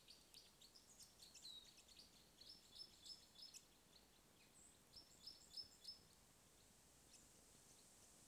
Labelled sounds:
Red Crossbill (Loxia curvirostra)
- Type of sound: call
- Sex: female, male
- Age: adult
- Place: Mölndal, Mölndal Municipality, Västra Götaland County, Sweden
- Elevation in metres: 110
- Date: 2023-06-15 18:30
- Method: in the hand